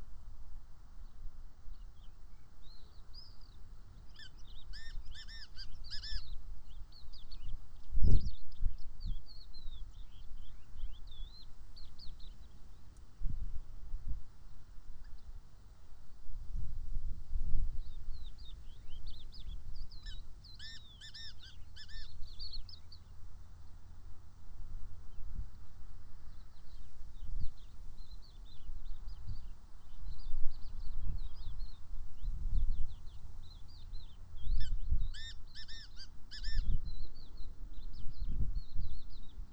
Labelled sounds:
Black Francolin (Francolinus francolinus)
- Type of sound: song